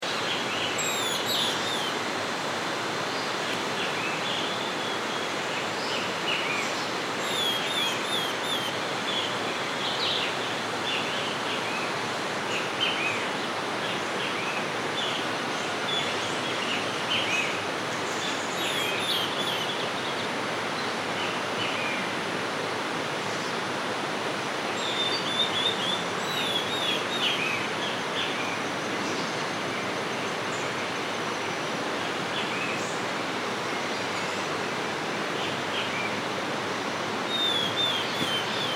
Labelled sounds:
Chestnut-crowned Becard (Pachyramphus castaneus)
- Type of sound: call
- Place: Waldenor (West REGUA), RJ, Brazil
- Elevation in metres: 300
- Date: 2014-09-27 07:48